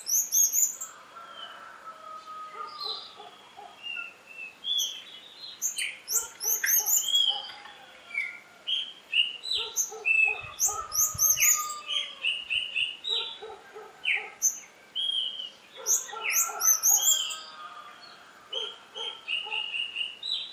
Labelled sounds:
Crowned Slaty Flycatcher (Griseotyrannus aurantioatrocristatus)
- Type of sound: song